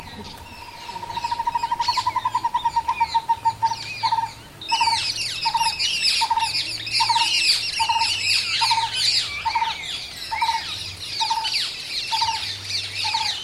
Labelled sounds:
Brown-headed Barbet (Psilopogon zeylanicus)
- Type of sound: song
- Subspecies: zeylanicus
- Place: Yala National Park, Buttuwa, Southern Province., Sri Lanka
- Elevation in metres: 10
- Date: 2014-12-14 08:30